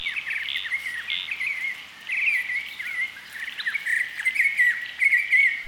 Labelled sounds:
Striped Honeyeater (Plectorhyncha lanceolata)
- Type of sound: song
- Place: Capertee Valley, NSW, Australia
- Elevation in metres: 400
- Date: 2013-08-31 11:00